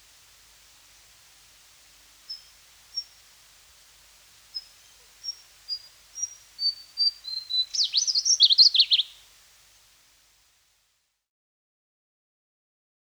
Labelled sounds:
Slaty-bellied Tesia (Tesia olivea)
- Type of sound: song